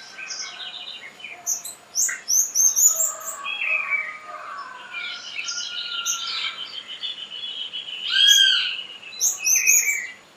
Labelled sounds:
Crowned Slaty Flycatcher (Griseotyrannus aurantioatrocristatus)
- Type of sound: song